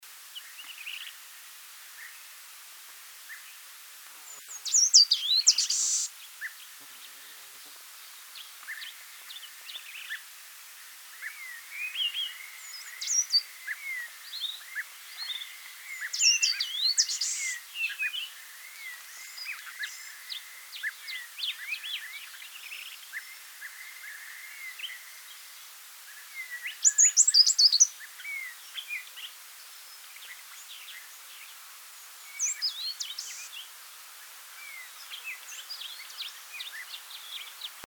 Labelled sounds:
Fairy Flycatcher (Stenostira scita)
- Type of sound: song
- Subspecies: scita
- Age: adult
- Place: Skitterykloof, South Africa
- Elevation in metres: 550
- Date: 2019-10-22 09:24